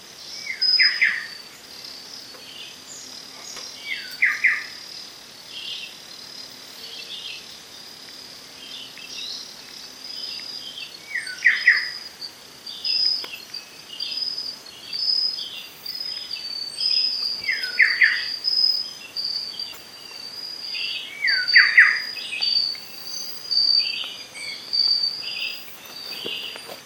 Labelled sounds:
Moustached Wren (Pheugopedius genibarbis)
- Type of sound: call
- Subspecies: genibarbis
- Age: adult
- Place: ESEC de Murici, Murici-AL, Alagoas, Brazil
- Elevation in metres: 600
- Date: 2022-01-12 5:34